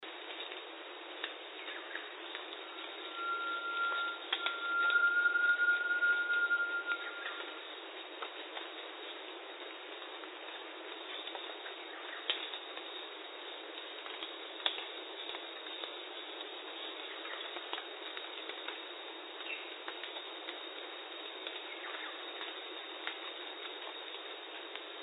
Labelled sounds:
Brazilian Tinamou (Crypturellus strigulosus)
- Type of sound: song
- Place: Mata do Matão, Fazenda Pindoba, Campo Alegre, Alagoas., Brazil
- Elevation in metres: 160
- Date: 2008-03-29 06:30